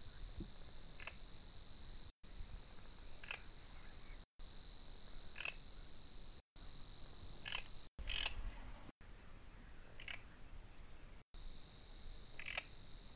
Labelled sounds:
Baillon's Crake (Zapornia pusilla)
- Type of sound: call